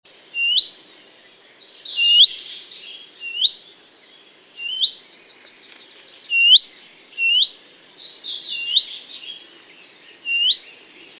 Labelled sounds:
Willow Warbler (Phylloscopus trochilus)
- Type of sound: call
- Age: adult
- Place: Laakse Strand, Zeewolde, Netherlands
- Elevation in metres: 0
- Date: 2009-05-23